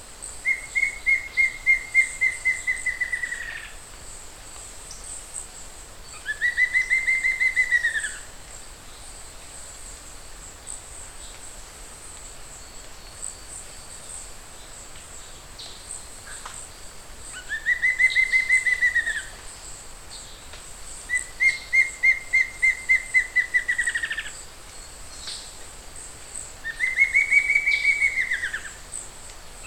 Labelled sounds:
Spot-breasted Antvireo (Dysithamnus stictothorax)